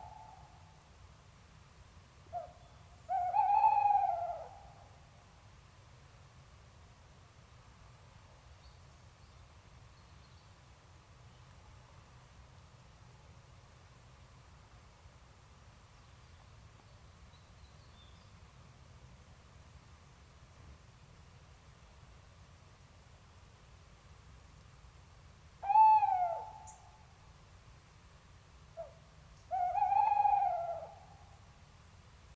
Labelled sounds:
Tawny Owl (Strix aluco)
- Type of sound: song